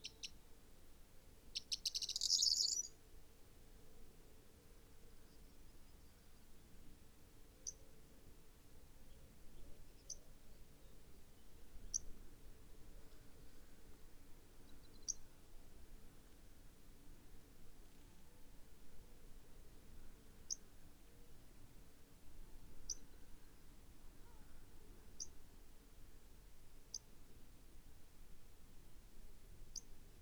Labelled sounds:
Corn Bunting (Emberiza calandra)
- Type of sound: call, song
- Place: Ryedale District (near Helperthorpe), North Yorkshire, England, United Kingdom
- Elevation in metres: 110
- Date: 2015-07-27 06:17
- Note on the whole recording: Corn bunting song and call ... not filtered ... parabolic